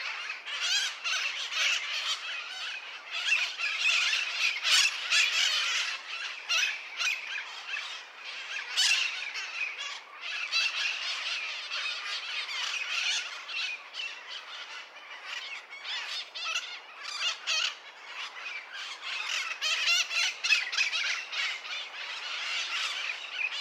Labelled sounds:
Mitred Parakeet (Psittacara mitratus)
- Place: Animas, Chicoana, Salta, Argentina
- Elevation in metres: 1500
- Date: 2022-12-13 14:30